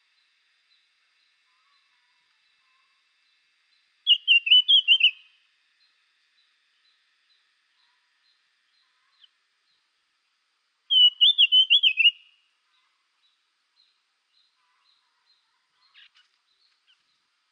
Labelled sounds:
Dusky Fulvetta (Schoeniparus brunneus)